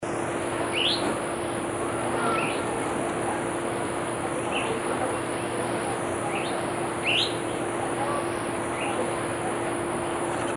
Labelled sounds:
Micronesian Myzomela (Myzomela rubratra)
- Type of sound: call
- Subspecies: kobayashii
- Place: Ngarmeduu Bay Conservation Area, Koror, Palau
- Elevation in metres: 10
- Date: 2002-01-31 17:00